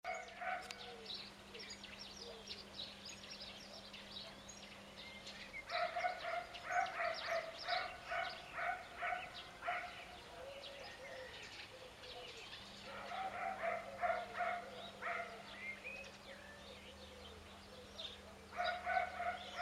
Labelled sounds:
Common Wood Pigeon (Columba palumbus)
- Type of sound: song
- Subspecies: palumbus
- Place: Toky, Pidvolochys'kyi district, Ternopil's'ka oblast, Ukraine
- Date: 2022-04-08 18:48